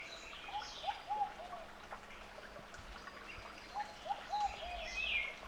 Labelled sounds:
Ruddy Pigeon (Patagioenas subvinacea)
- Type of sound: song
- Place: El Oconal, Oxapampa, Pasco, Peru
- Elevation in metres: 1500
- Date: 2018-03-05 09:30